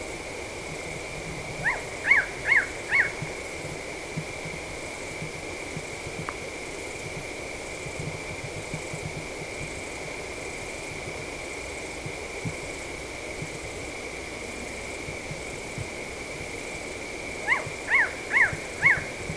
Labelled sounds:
Northern Pygmy Owl (Glaucidium californicum)
- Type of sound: call
- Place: Big Santa Anita Canyon, San Gabriel Mountains, Los Angeles County, California, United States
- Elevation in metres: 600
- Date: 2018-10-12 18:38